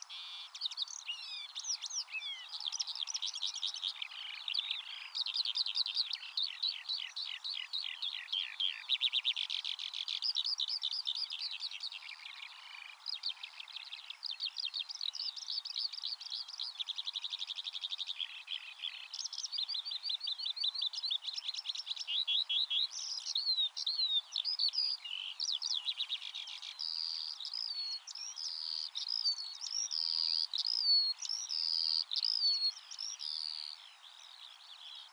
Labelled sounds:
Eurasian Skylark (Alauda arvensis)
- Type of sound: song